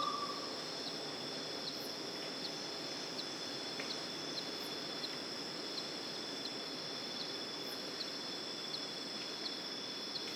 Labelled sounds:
Orange-footed Scrubfowl (Megapodius reinwardt)
- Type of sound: song